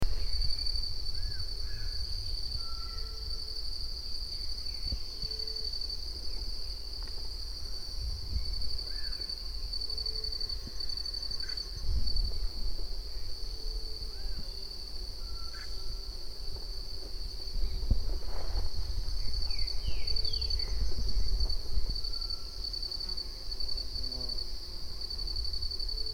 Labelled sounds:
Solitary Tinamou (Tinamus solitarius)
- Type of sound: song
- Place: Forestal Belga (Cruce Caballero), San Pedro, Misiones, Argentina
- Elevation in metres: 420
- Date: 2019-10-23 19:00
- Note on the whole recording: BLL539-12 "AVES ARGENTINAS/AOP Inventario"